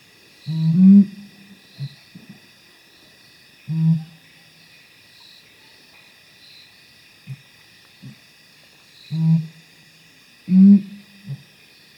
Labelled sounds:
Pel's Fishing Owl (Scotopelia peli)